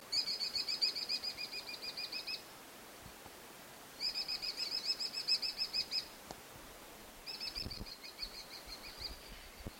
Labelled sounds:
American Kestrel (Falco sparverius)
- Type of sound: song
- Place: Choluteca, Honduras
- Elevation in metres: 1200
- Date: 2015-10-23 15:00
- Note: Desde Chinchayote